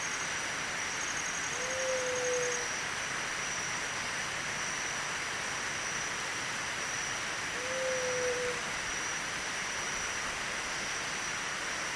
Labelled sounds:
Grey-chested Dove (Leptotila cassinii)
- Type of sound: call
- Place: Omega Lodge, El Naranjo, La Ceiba, Honduras
- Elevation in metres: 220
- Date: 2017-04-02 10:30